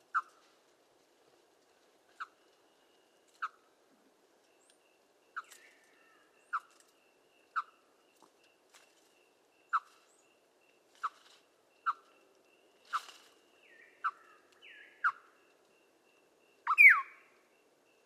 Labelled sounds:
Blue Mockingbird (Melanotis caerulescens)